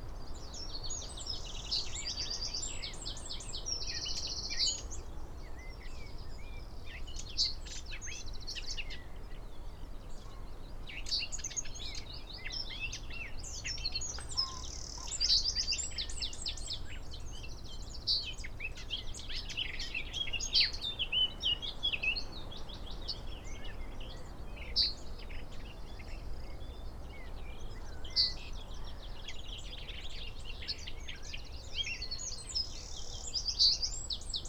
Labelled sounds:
Eurasian Blackcap (Sylvia atricapilla)
- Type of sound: song